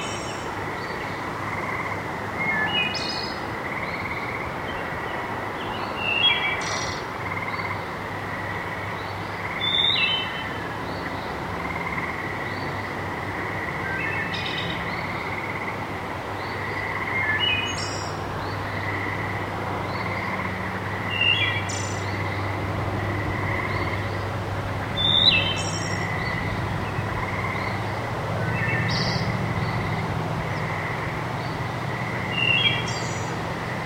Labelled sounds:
Wood Thrush (Hylocichla mustelina)
- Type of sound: song